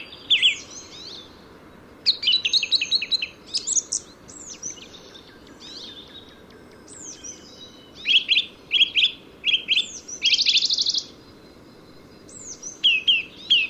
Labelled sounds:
Song Thrush (Turdus philomelos)
- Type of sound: song